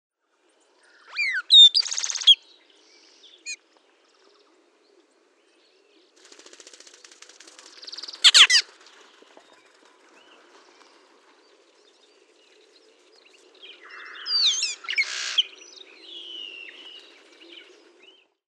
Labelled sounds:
Austral Blackbird (Curaeus curaeus)
- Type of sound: call
- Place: PN Puyehue-Aguas Calientes, X Región, Chile
- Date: 2018-12-03 07:30